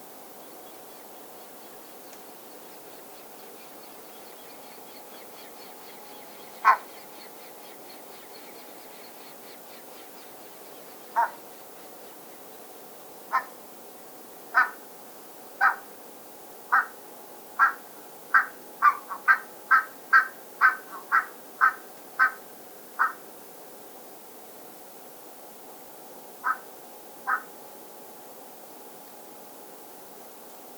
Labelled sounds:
Barnacle Goose (Branta leucopsis)
- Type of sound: flight call, nocturnal flight call
- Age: adult
- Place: Ida Gerhard, Netherlands
- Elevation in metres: 10
- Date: 2021-09-06 03:04
- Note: solo bird in flight